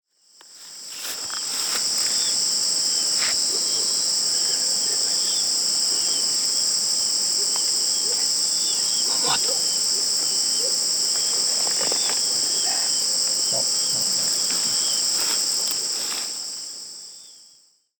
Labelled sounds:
Lesson's Motmot (Momotus lessonii)
- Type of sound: call
- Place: La Esmeralda, Santa María Chimalapa, Oaxaca, Mexico
- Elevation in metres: 100
- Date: 2022-11-24 6:12
- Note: Natural vocalization, two very soft 'whoop whoop' notes